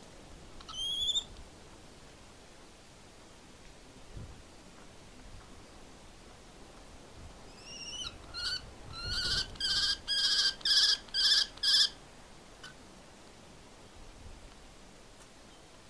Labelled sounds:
Common Kestrel (Falco tinnunculus)
- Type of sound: call